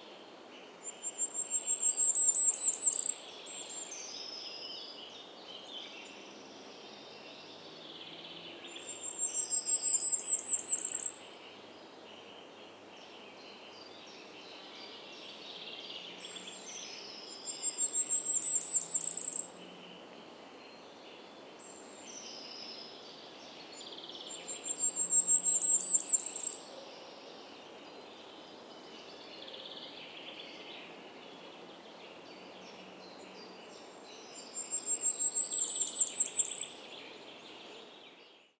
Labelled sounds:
Common Firecrest (Regulus ignicapilla)
- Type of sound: song